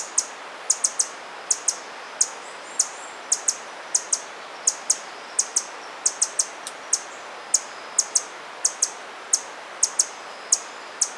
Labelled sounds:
Brown Inca (Coeligena wilsoni)